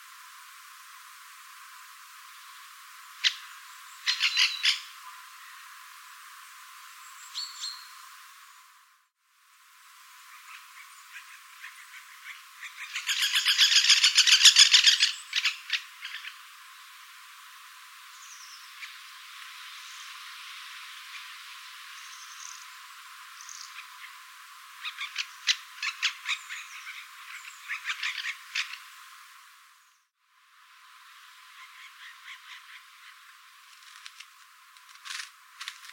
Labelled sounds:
Great Spotted Woodpecker (Dendrocopos major)